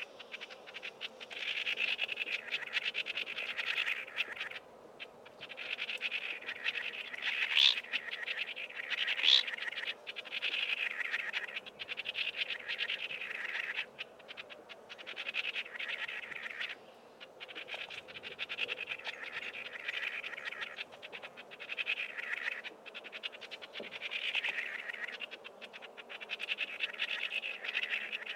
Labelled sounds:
Cape Batis (Batis capensis)
- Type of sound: call